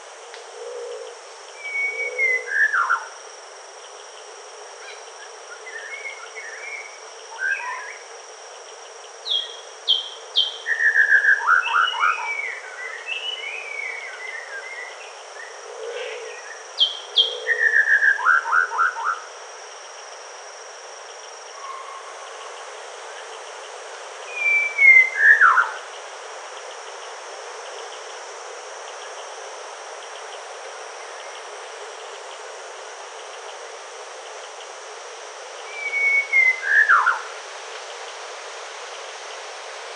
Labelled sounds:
Andaman Shama (Copsychus albiventris)
- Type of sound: song